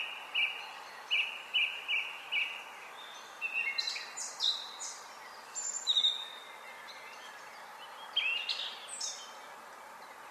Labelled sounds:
Song Thrush (Turdus philomelos)
- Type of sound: song